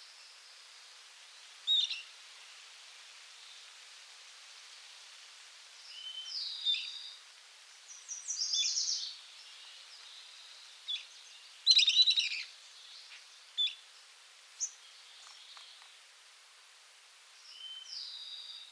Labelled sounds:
Northern Beardless Tyrannulet (Camptostoma imberbe)
- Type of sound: call